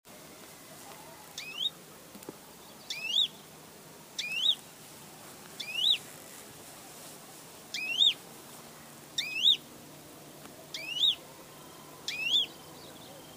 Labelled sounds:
Western Bonelli's Warbler (Phylloscopus bonelli)
- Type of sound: call, song
- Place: Rosso, Trarza, Mauritania
- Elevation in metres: 10
- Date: 2015-01-15 09:00